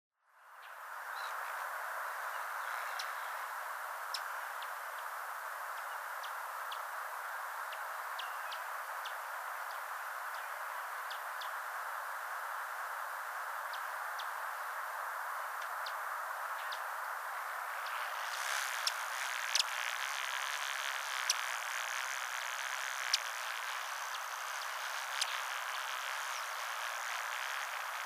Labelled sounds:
Lucifer Sheartail (Calothorax lucifer)
- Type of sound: call
- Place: Laguna Meadows Trail, Big Bend National Park, Brewster Co., Texas, United States
- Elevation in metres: 2000
- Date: 2011-06-20 18:11
- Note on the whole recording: Various calls and wing noise while making repeated visits to an agave, intervals shortened